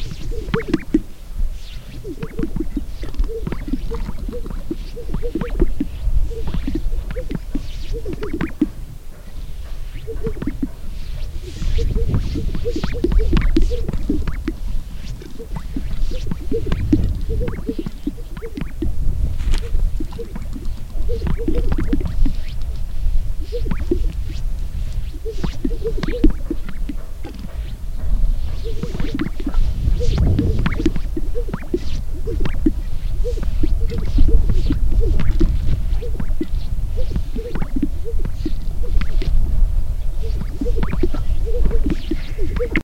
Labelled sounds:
Sage Grouse (Centrocercus urophasianus)